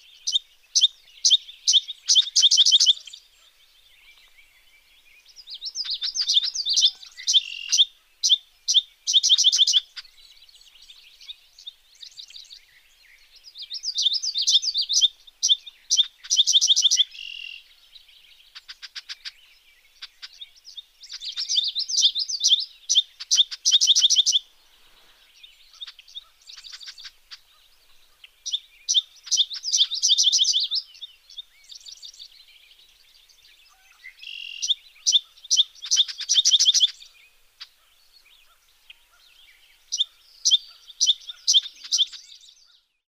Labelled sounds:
Dickcissel (Spiza americana)
- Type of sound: song